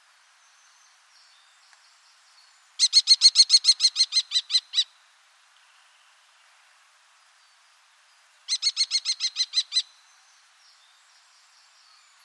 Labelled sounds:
Common Kestrel (Falco tinnunculus)
- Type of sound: song